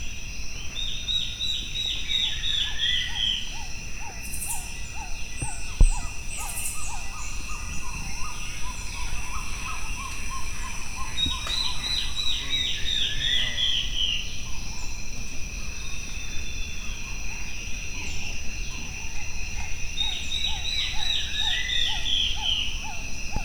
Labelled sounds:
Black-faced Antbird (Myrmoborus myotherinus)
- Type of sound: song
- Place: CICRA, PE, Peru
- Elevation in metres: 350
- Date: 2007-09-27 05:45
- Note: track T1341. Habitat: Terra firme. Weather: humid, cloudy/smoky. Perch height: 2m. Distance to observer: 15m. Id-ed by: Sight. Sex of main vocalizer: M. Number vocalizing: 1